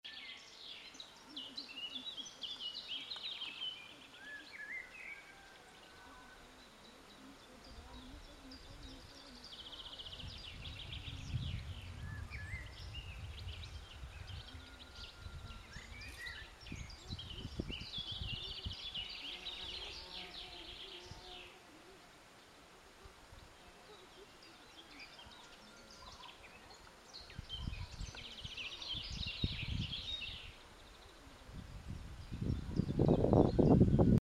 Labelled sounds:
Common Blackbird (Turdus merula)
- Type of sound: song
- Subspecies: merula
- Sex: male
- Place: Klymkivtsi, Pidvolochys'kyi district, Ternopil's'ka oblast, Ukraine
- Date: 2020-05-03 14:23